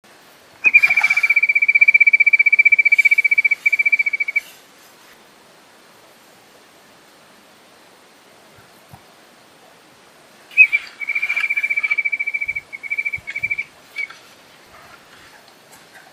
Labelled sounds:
Spotted Nothura (Nothura maculosa)
- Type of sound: song
- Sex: female
- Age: adult
- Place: Santa Rita do Novo Destino, Goiás, Chácara Jayrson, Brazil
- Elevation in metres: 500
- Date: 2018-11-16 10:08